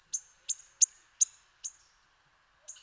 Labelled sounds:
Nashville Warbler (Leiothlypis ruficapilla)
- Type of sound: flight call
- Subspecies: ruficapilla
- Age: adult
- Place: MEX, Oax, oaxaca Jardin Botanico, Mexico
- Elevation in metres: 1600
- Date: 2020-12-27 08:30
- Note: wildtronics mono amplified Tascam Dr05 Bird release and produce this song